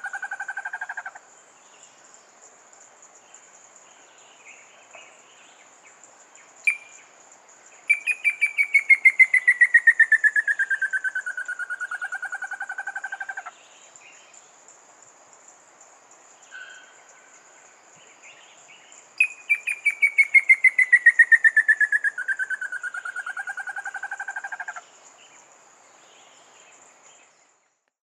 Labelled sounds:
Slaty Bristlefront (Merulaxis ater)
- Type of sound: song